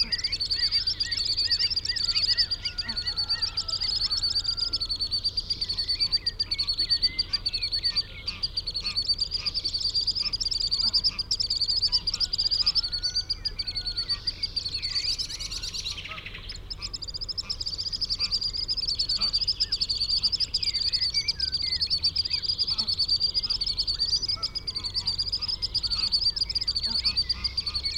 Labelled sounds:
Common Sandpiper (Actitis hypoleucos)